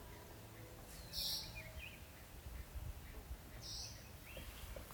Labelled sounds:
Blue Whistling Thrush (Myophonus caeruleus)
- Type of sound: call
- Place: Plum Lake, Puer, Yunnan, China
- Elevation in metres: 1400
- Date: 2023-12-20 10:30